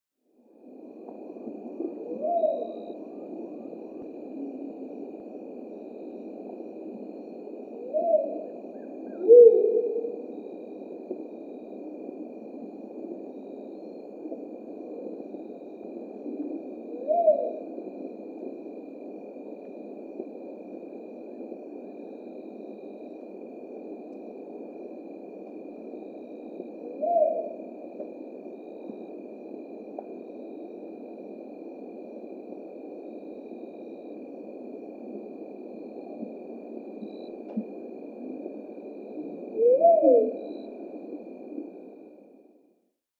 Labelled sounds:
African Wood Owl (Strix woodfordii)
- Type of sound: call
- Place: Kasanka National Park, Northern Province, Zambia
- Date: 2016-09-22 18:30